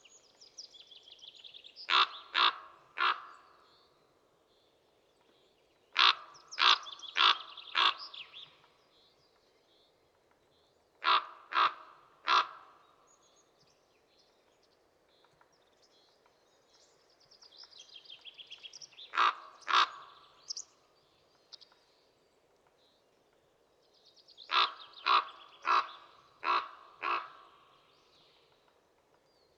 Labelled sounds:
Northern Raven (Corvus corax)